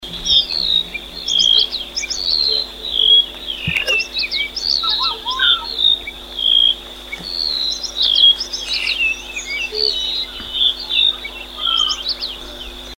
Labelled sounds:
Golden-bellied Gerygone (Gerygone sulphurea)
- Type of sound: song
- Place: Danau Rana Mese, Flores, Indonesia
- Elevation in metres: 1200
- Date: 2015-06-25 08:00